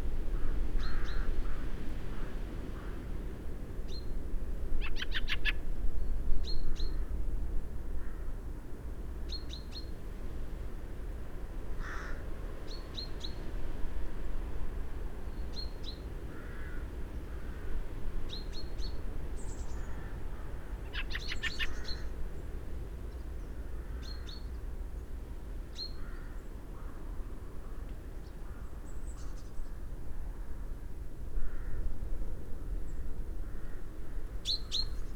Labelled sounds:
Fieldfare (Turdus pilaris)